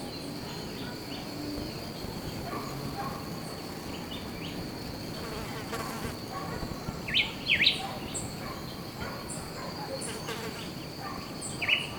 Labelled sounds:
Black-whiskered Vireo (Vireo altiloquus)
- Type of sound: song